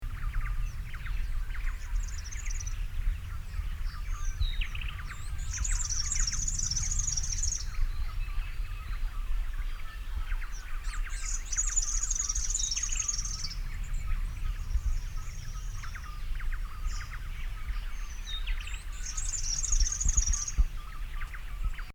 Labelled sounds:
Variegated Fairywren (Malurus lamberti)
- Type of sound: song
- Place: Mogo Creek, Yengo National Park, New South Wales, Australia
- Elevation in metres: 240
- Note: 'Dawn' song